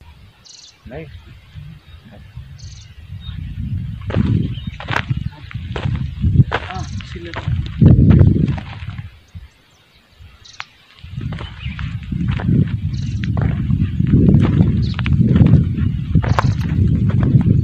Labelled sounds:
Speckle-fronted Weaver (Sporopipes frontalis)
- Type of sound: call
- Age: adult
- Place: Road past Amboseli sopa lodge, Amboseli Np, Kenya
- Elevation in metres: 1300
- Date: 2021-05-08 9:35